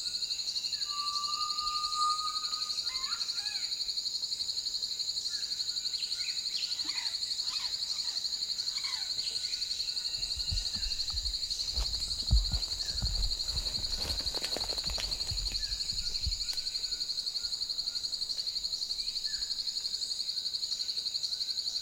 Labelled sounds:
Scaly-breasted Woodpecker (Celeus grammicus)
- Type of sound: song